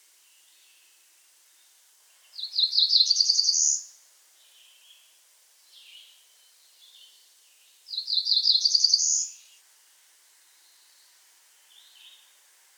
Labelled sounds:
Cerulean Warbler (Setophaga cerulea)
- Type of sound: song